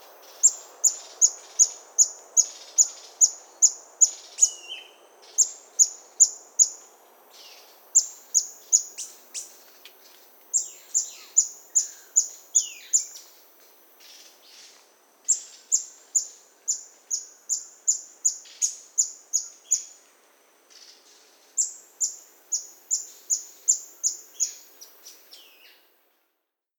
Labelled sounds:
Checker-throated Stipplethroat (Epinecrophylla fulviventris)
- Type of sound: song
- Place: Achiote Road, Colón Province, Panama
- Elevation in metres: 30
- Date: 2019-01-26 11:15